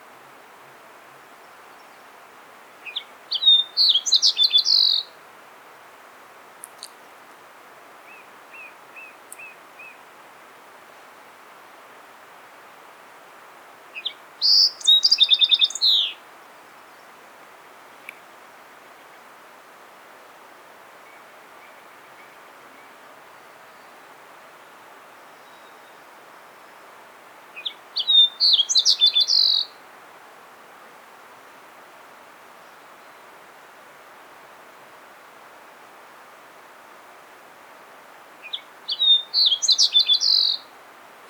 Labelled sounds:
Thick-billed Fox Sparrow (Passerella megarhyncha)
- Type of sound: song